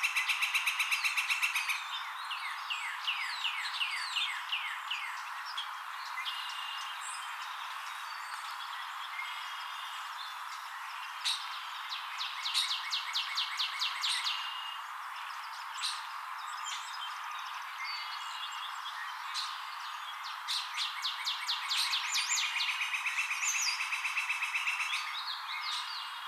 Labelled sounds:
Northern Flicker (Colaptes auratus)